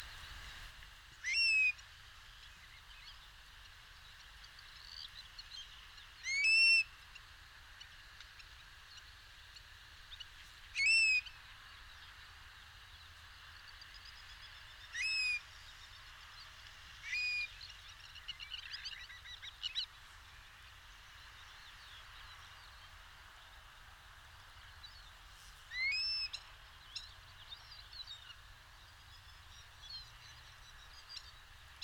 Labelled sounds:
Eurasian Stone-curlew (Burhinus oedicnemus)
- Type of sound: call, flight call
- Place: Kibbutz Ein Hamifratz Fish ponds, Israel
- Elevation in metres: 0
- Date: 2019-04-08 10:30